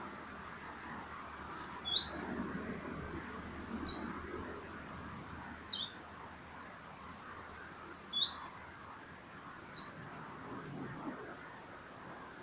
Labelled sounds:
Grey-browed Brushfinch (Arremon assimilis)
- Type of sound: song
- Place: Universidad Pedagógica Nacional Sede Parque Nacional, Bogotá, Colombia
- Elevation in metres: 2700
- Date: 2016-10-14 09:00